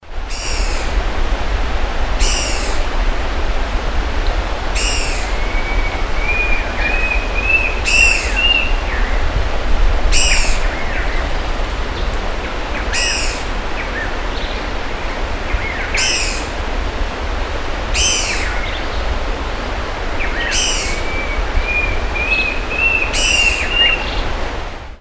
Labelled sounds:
Tufted Antshrike (Mackenziaena severa)
- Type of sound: call, song
- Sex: female, male
- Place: Fazenda Montanhas do Japí, Serra do Japí, Jundiai, São Paulo State, Brazil
- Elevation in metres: 900
- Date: 2007-09-27 09:00